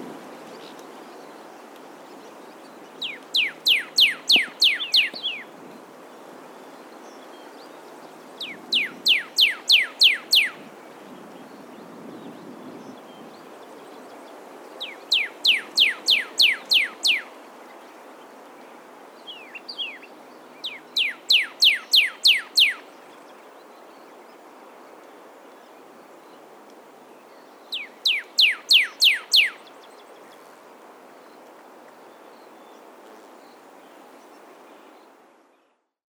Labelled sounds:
Pyrrhuloxia (Cardinalis sinuatus)
- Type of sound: song